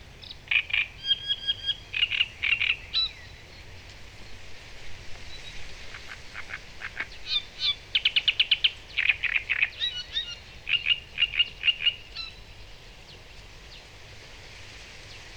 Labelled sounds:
Great Reed Warbler (Acrocephalus arundinaceus)
- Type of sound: song